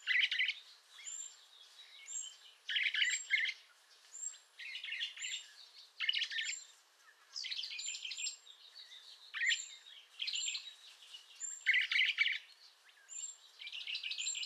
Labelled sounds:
Crissal Thrasher (Toxostoma crissale)
- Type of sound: call